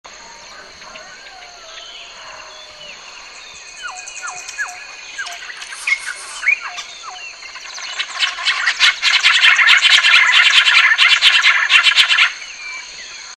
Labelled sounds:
Fan-tailed Widowbird (Euplectes axillaris)
- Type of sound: call
- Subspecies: phoeniceus
- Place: wetland NE of Lk Mburo NP, Uganda
- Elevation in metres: 1335
- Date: 2015-09-12 07:24